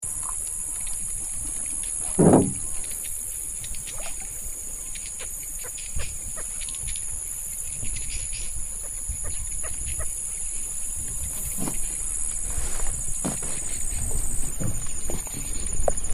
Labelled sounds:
Azure Gallinule (Porphyrio flavirostris)
- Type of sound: call
- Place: Estancia La Clarita, Ruta 40 entre 41 y 42, Galarza, Corrientes, Argentina
- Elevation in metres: 50
- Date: 2011-11-29